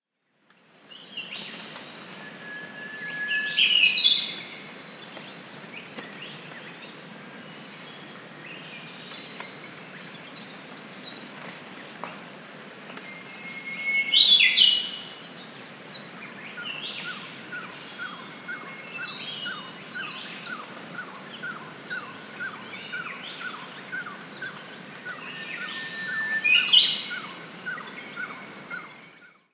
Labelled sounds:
Fiji Bush Warbler (Horornis ruficapilla)
- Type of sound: song
- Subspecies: badiceps
- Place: Pipeline track, Colo y Suva, Viti Levu, Fiji
- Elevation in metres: 200
- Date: 2017-04-02 09:00